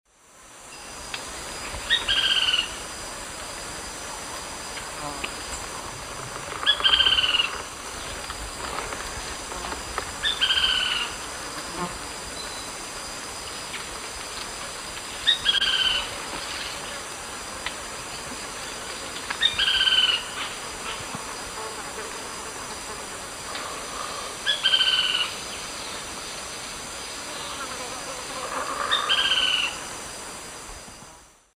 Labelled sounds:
Dark-breasted Spinetail (Synallaxis albigularis)
- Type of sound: song
- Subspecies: albigularis
- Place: Pastaza: Kapawi area, left bank Río Pastaza, Ecuador
- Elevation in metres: 250